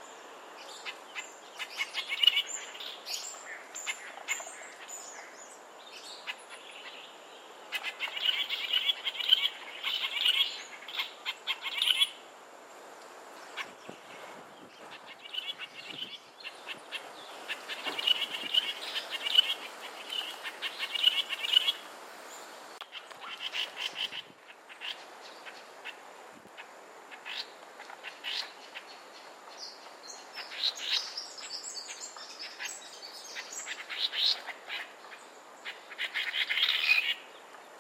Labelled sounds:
Cape Batis (Batis capensis)
- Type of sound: song